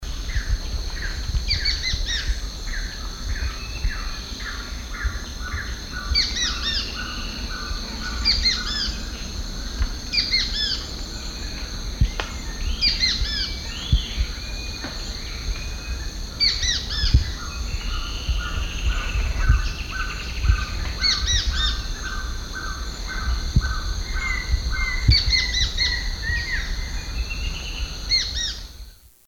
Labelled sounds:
White-flanked Antwren (Myrmotherula axillaris)
- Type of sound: call
- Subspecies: melaena
- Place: Orellana: 'Maxus' road km 37 (27 km SSE Pompeya), Ecuador
- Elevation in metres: 250
- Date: 1994-07-11